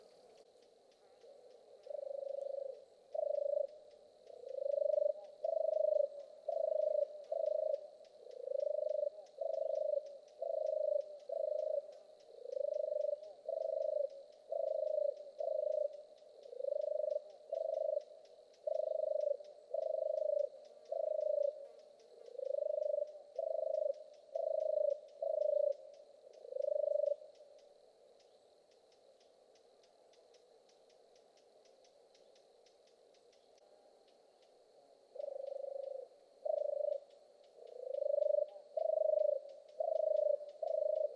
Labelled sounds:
European Turtle Dove (Streptopelia turtur)
- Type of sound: song
- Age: adult
- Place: Quinçay, Vienne, Nouvelle-Aquitaine, France
- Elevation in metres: 140
- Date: 2020-08-12 18:52
- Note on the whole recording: Rode ntg4+, zoom F1